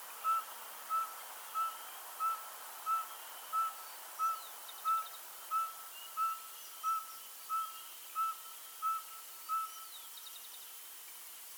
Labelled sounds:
Yungas Pygmy Owl (Glaucidium bolivianum)
- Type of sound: song